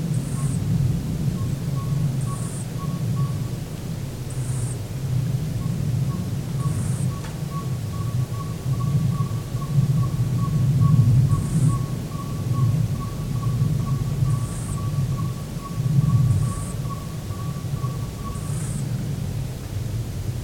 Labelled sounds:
Northern Saw-whet Owl (Aegolius acadicus)